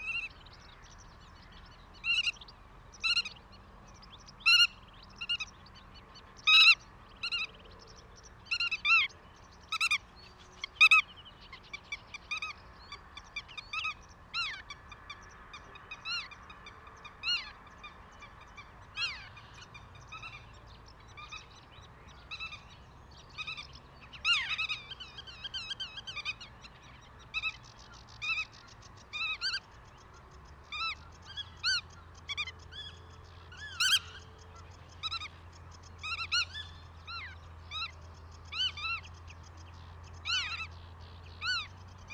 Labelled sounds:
Black-tailed Godwit (Limosa limosa)